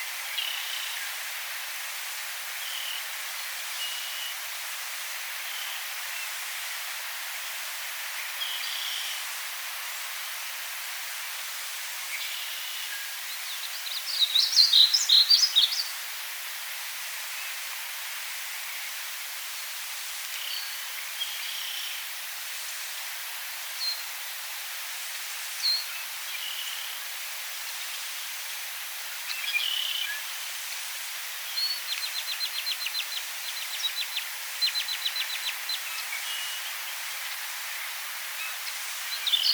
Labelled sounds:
Painted Bunting (Passerina ciris)
- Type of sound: song